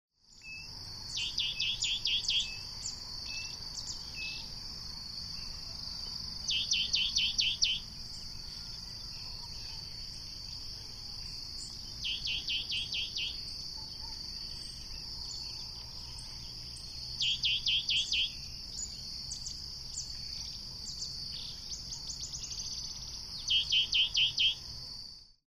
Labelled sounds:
Mangrove Vireo (Vireo pallens)
- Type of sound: song
- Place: Santa Ana, Petén, Guatemala
- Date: 2024-02-21 08:00